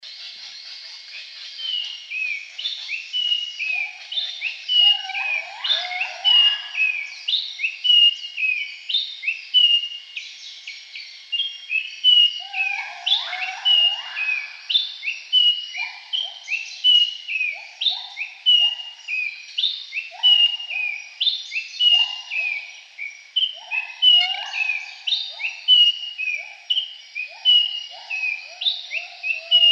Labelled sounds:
Grey-breasted Babbler (Malacopteron albogulare)
- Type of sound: song
- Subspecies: moultoni
- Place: Kalimantan; Barito Ulu, Indonesia
- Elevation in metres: 1800